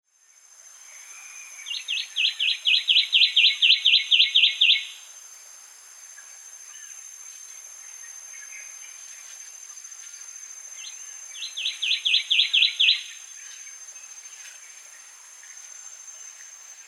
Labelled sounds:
Evergreen Forest Warbler (Bradypterus lopezi)
- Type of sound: song
- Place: Mubwindi trail, Ruhija, Bwindi Impenetrable Forest, Uganda
- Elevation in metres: 2200
- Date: 2015-02-27 12:52